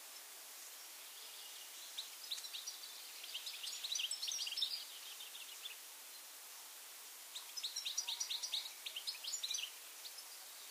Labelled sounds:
European Goldfinch (Carduelis carduelis)